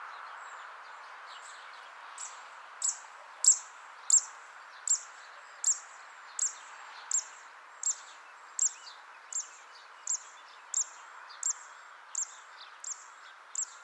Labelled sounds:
Zitting Cisticola (Cisticola juncidis)
- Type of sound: song
- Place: Greater Bilbao (near Zamudio), Bizkaia, Euskadi, Spain
- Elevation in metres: 40
- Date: 2022-06-29 08:30
- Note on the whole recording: song given in flight and perched; some traffic noise in background